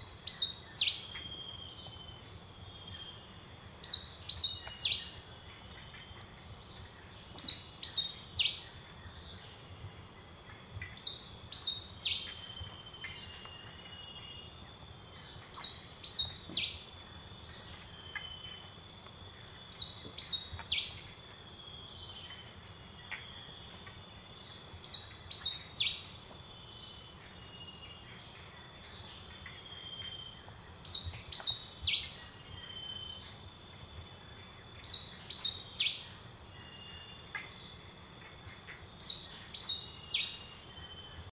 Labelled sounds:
Santa Marta Brushfinch (Atlapetes melanocephalus)